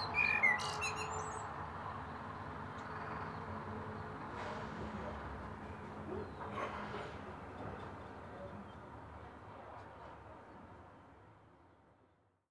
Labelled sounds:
Common Blackbird (Turdus merula)
- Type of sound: song